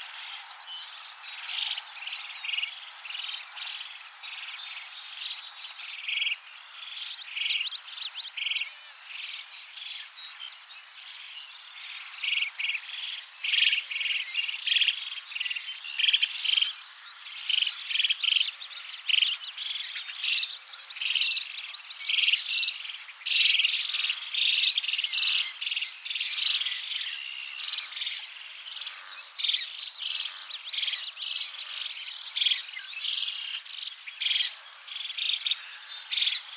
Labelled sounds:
Yellow-headed Blackbird (Xanthocephalus xanthocephalus)
- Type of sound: call